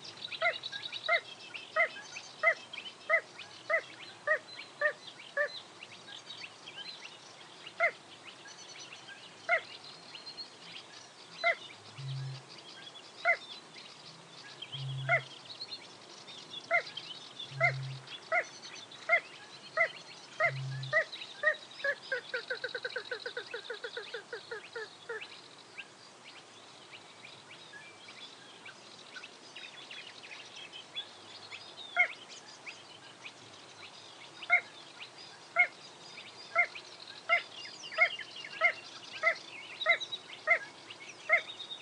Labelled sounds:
Little Crake (Zapornia parva)
- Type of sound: song